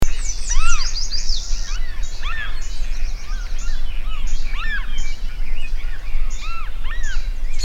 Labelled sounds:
Franklin's Gull (Leucophaeus pipixcan)
- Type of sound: call
- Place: 3 km south of Fishing Lake, SK, Canada
- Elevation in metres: 3
- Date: 2013-05-22 06:05